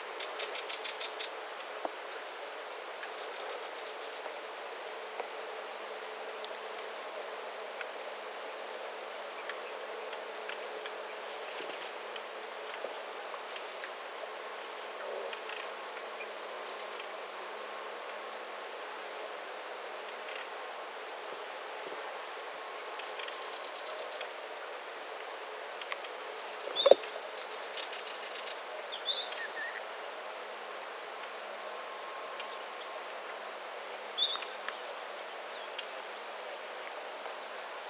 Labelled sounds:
Common Nightingale (Luscinia megarhynchos)